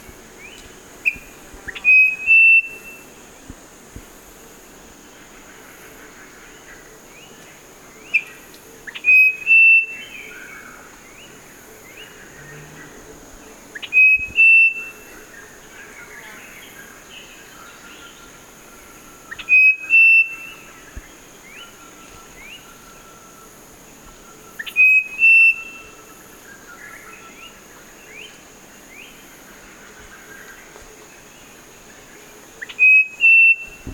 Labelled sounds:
Scaly-breasted Illadopsis (Illadopsis albipectus)
- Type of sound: song
- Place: Budongo forest, Royal Mile, Bujenje (near Masindi), Masindi, Western Region, Uganda
- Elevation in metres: 1100
- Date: 2018-07-25 00:00